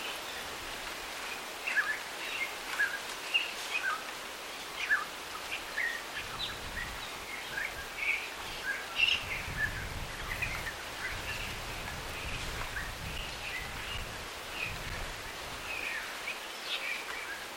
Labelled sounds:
Grey Friarbird (Philemon kisserensis)
- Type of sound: call